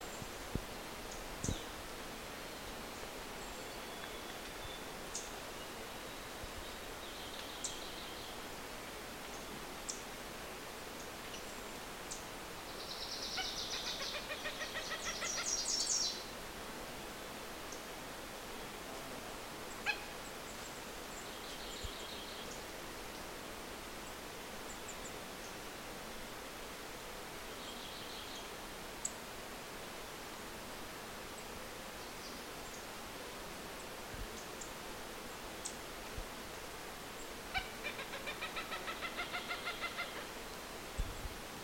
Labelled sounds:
Cooper's Hawk (Accipiter cooperii)
- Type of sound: call
- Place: Cerro La Bufa, San Sebastián del Oeste, Jalisco, Mexico
- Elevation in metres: 2500
- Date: 2018-03-13 11:00
- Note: When I heard this bird in the field, I reacted to it spontaneously by saying: Eared Quetzal! Unfortunately the origin of the sound never showed itself, why I never got a confirmation, and have after that not been able to find any similar recordings. There certainly aren't any recordings here on xeno-canto of Eared Quetzal that sounds like this, why I now have to think that it is not such a bird. However, the strange thing is, that before having this experience I had been studying up on that exact species, and went exactly there in hope of finding it. This was based on information from an American guide who has seen it at La Bufa on several occasions. I remember that I studied sounds and behavior of the species, and based on that I got to the spontaneous conclusion when I heard this sound, that it was an Eared Quetzal. Today I have no idea where I learned this call from. But I must have heard it before, otherwise I don't think my reaction would have been so swift and doubtless. Later I've heard it again once on the volcano Nevado de Colima in southern Jalisco, but again didn't see the creature that made the sound. I started to think that it was an Mountain Trogon, but there seems to be no similar recording under that species either here on xeno-canto, and the same goes for the woodpeckers of the region. Is it not a bird, or which species have I overlooked? It's the two-part call you hear at sec 13 and 39. Ek eheheheheh The time of day is estimated. Thanks for your help